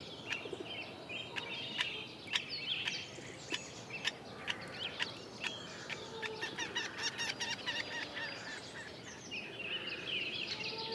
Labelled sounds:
Great Spotted Woodpecker (Dendrocopos major)
- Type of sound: call
- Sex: male
- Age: adult
- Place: near Capheaton, Northumberland, England, United Kingdom
- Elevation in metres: 190
- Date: 2019-02-04 09:00
- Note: quiet kek calls during copulation, male flies off calling